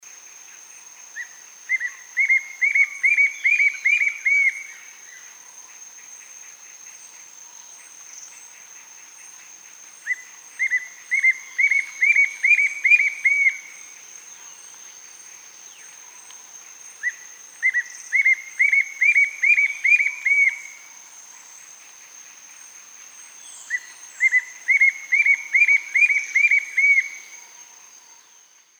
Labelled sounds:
Bright-rumped Attila (Attila spadiceus)
- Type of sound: Song
- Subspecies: uropygiatus
- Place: Camamu, BA. Near Orojó, Brazil
- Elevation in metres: 50
- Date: 1999-05-03 06:22
- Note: Road from Orojo to Barcelos do Sul. Humid forest